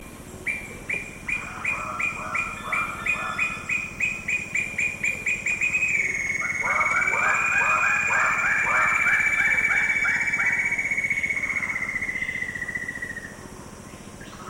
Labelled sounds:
Yellow-billed Kingfisher (Syma torotoro)
- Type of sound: song
- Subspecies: torotoro
- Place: Tangguh, West Papua, Indonesia
- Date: 2002-03-27 09:15